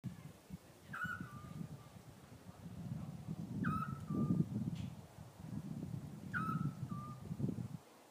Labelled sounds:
Eurasian Scops Owl (Otus scops)
- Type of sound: song
- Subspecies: scops
- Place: Poseidon resort - Korinthia, Peloponnese, Peloponnisos Dytiki Ellada ke Ionio, Greece
- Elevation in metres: 40
- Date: 2017-03-22 21:30
- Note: 3/4 scops owl were singing in the mediterranean maquis around Poseidon resort. This bird was at 10 metres from me, perched on a pine tree